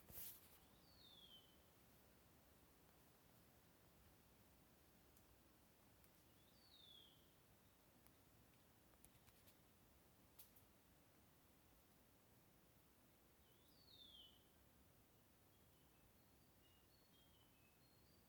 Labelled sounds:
Sunda Bush Warbler (Horornis vulcanius)
- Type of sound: song
- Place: Kayu Aro, Kerinci, Jambi, Indonesia
- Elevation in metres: 2000
- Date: 2015-08-20 11:33